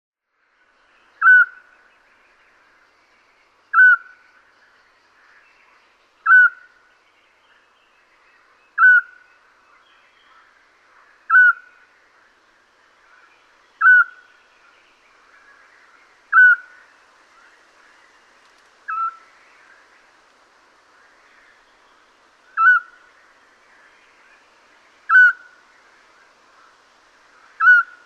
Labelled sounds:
Eurasian Scops Owl (Otus scops)
- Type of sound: song
- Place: Sharyn river hunting cabins, Kazakhstan
- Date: 2023-05-18 20:30